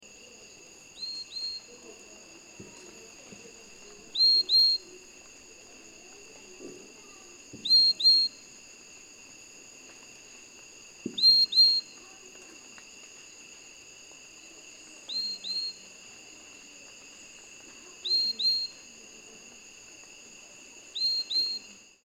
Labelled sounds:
Finsch's Euphonia (Euphonia finschi)
- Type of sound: call
- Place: Brownsberg natuurpark, Suriname
- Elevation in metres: 510
- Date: 2006-12-30